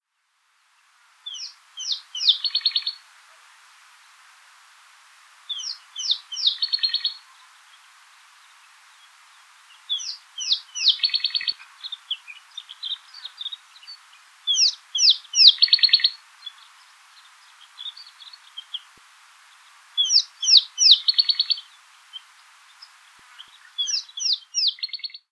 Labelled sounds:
Rattling Cisticola (Cisticola chiniana)
- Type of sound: call
- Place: Klerksdorp, Southern DC, North West, South Africa
- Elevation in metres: 1300
- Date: 2019-09-05 16:00
- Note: Calling from top of tall tree. Wind noise reduced